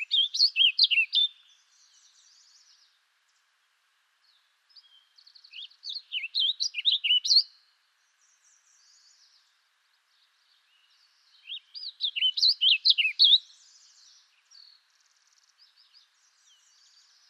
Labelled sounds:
Warbling Vireo (Vireo gilvus)